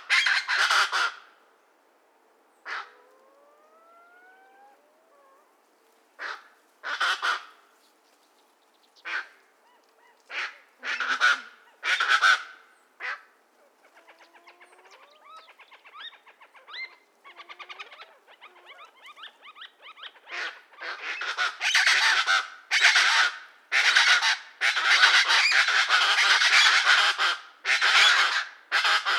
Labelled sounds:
Chaco Chachalaca (Ortalis canicollis)